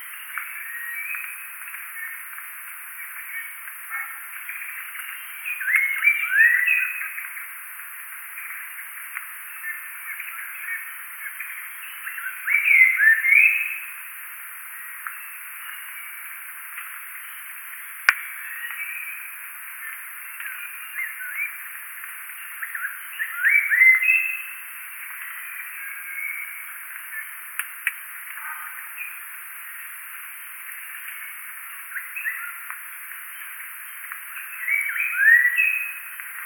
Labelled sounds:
Tanzanian Illadopsis (Illadopsis distans)
- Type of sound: song